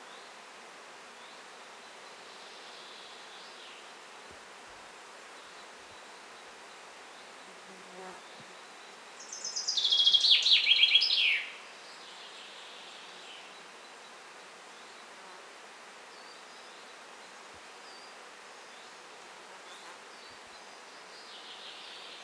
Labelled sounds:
Common Chaffinch (Fringilla coelebs)
- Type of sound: song